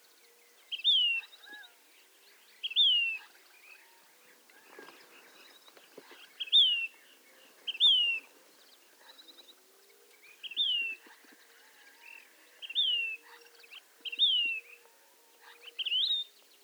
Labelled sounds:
Say's Phoebe (Sayornis saya)
- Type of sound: song